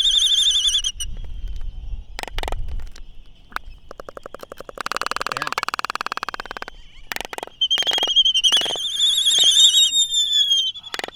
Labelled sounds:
Laysan Albatross (Phoebastria immutabilis)
- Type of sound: call